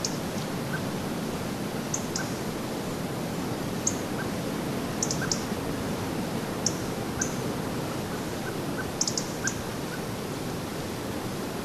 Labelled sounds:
European Robin (Erithacus rubecula)
- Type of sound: call